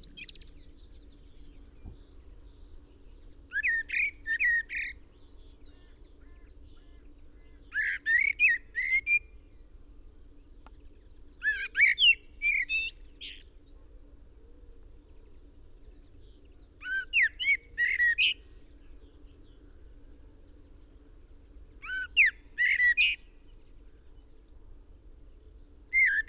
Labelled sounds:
Common Blackbird (Turdus merula)
- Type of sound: song